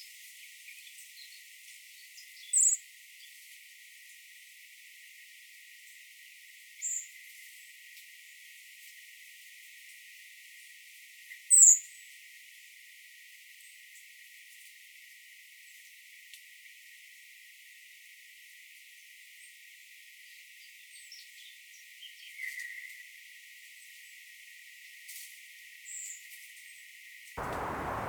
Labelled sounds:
Common Blackbird (Turdus merula)
- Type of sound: call